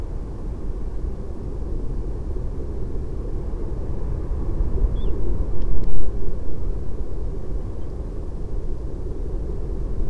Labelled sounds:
Little Ringed Plover (Charadrius dubius)
- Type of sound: call, flight call
- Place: Tacumshin Lake (East End), County Wexford, Ireland
- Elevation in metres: 0
- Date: 2024-04-13 23:30